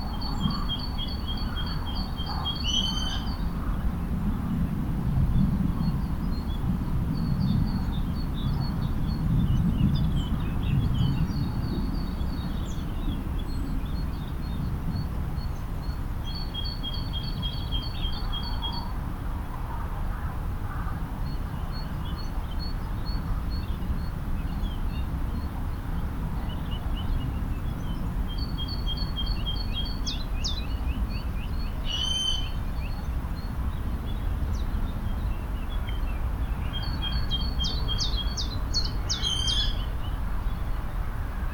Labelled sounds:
Water Rail (Rallus aquaticus)
- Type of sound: call